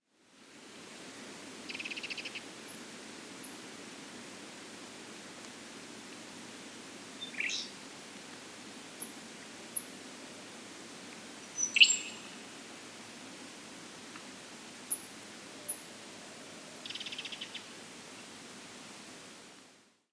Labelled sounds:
Rufous Songlark (Cincloramphus mathewsi)
- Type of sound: call
- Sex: female, male
- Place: White Cliffs, Central Darling Shire Council, New South Wales, Australia
- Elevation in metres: 160
- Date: 2020-08-25 23:30
- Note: Female calls at night with male response